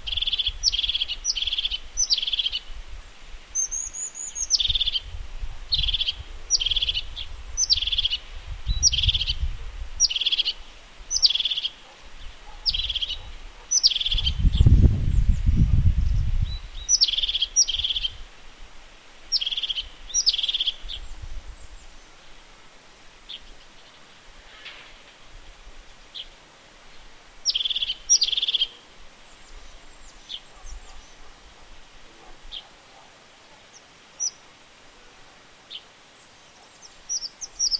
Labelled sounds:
European Crested Tit (Lophophanes cristatus)